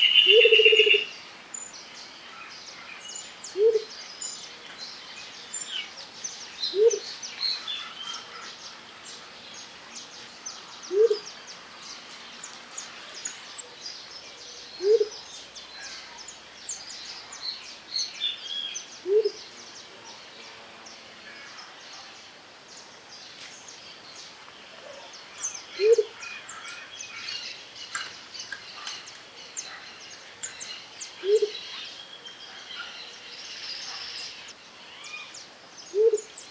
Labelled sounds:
Amazonian Motmot (Momotus momota)